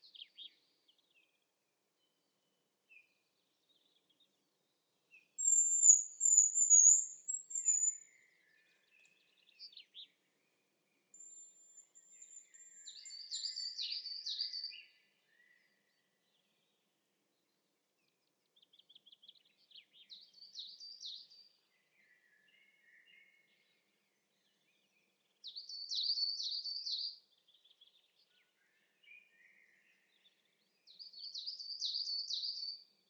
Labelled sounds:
Hazel Grouse (Tetrastes bonasia)
- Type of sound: song